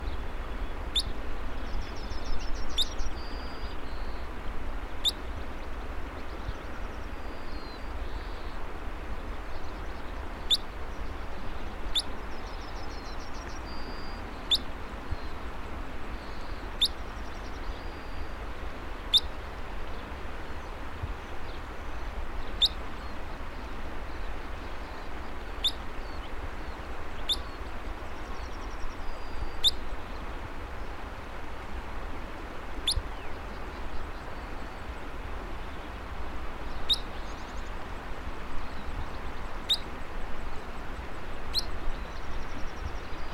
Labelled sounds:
Double-banded Plover (Charadrius bicinctus)
- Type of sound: alarm call
- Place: Omarama, Waitaki District, Canterbury, New Zealand
- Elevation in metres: 400
- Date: 2018-01-22 07:00
- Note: near at least 1 nestling